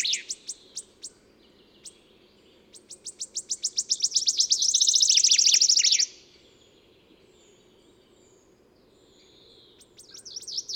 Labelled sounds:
Wood Warbler (Phylloscopus sibilatrix)
- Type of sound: song